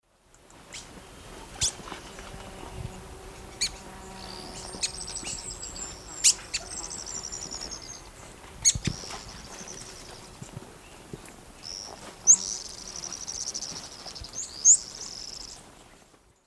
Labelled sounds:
Metallic-green Tanager (Tangara labradorides)
- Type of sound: call
- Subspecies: chaupensis
- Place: Zamora-Chinchipe: Mirador, Cordillera del Condor, Ecuador
- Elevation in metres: 1700